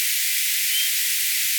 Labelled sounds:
Hermit Thrush (Catharus guttatus)
- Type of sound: nocturnal flight call
- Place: Rahway, Union County, New Jersey, United States
- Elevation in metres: 10
- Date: 2021-05-15 21:30
- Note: NFC recording for eight hours. Suburban area